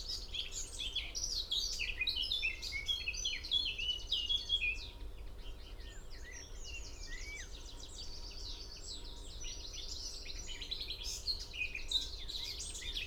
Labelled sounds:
Eurasian Blackcap (Sylvia atricapilla)
- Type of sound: song